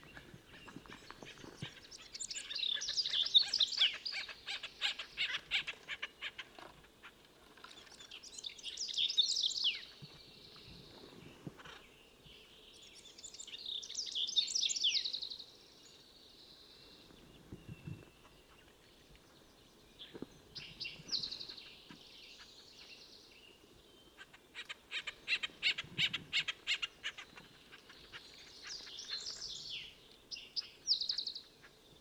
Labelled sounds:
Acorn Woodpecker (Melanerpes formicivorus)